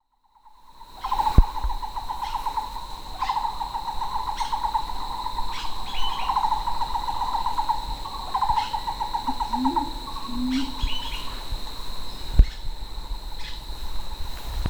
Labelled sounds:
Chinese Barbet (Psilopogon faber)
- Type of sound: song
- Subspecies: faber
- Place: Jianfengling Nature Reserve, Hainan Island, China
- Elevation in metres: 950
- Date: 2022-01-09 09:15
- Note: Low-pass, high-pass and notch filtered